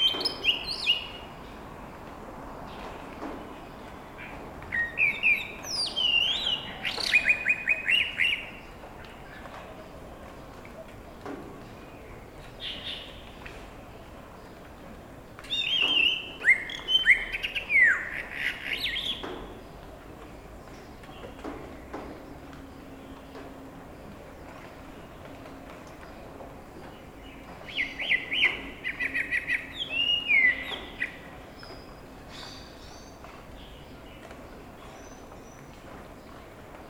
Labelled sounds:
Chinese Blackbird (Turdus mandarinus)
- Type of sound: song